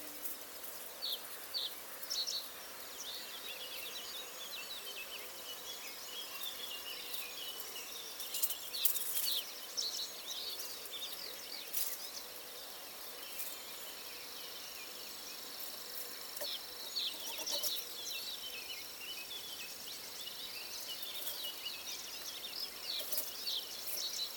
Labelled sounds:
Savi's Warbler (Locustella luscinioides)